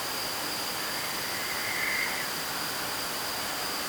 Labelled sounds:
Western Barn Owl (Tyto alba)
- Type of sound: flight call
- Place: Santa Maria, Mato Santo Espírito(near Tavira), Tavira, Faro, Portugal
- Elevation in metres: 30
- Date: 2019-09-25 02:37
- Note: NFC Remote station (records made during the night to detect nocturnal migrant birds) Recording setup: Zoom H1n Windscreen: Zoom WSU-1 File format: WAV 48000Hz 24bits Sound analysis software: I use Audacity to extract and edit calls